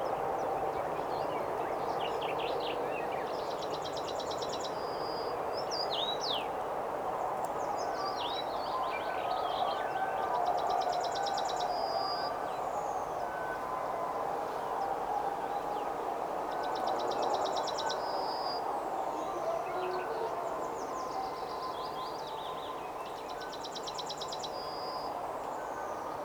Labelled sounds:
Yellowhammer (Emberiza citrinella)
- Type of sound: song